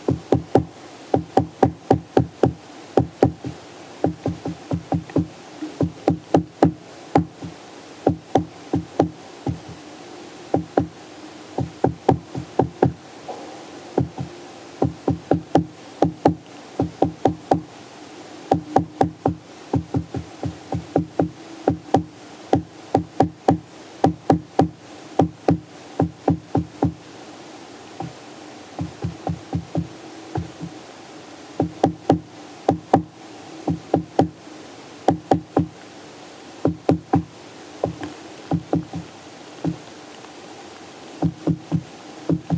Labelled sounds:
Black Woodpecker (Dryocopus martius)
- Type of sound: drumming